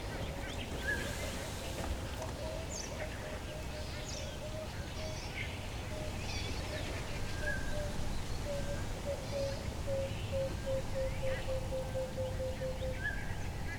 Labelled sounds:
Collared Palm Thrush (Cichladusa arquata)
- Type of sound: call
- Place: Mahove Tent Camp, Gonarezhou National Park, Zimbabwe
- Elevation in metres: 170
- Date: 2022-03-30 08:30
- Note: Bird calling from within a palm forest making a series of single soft whistles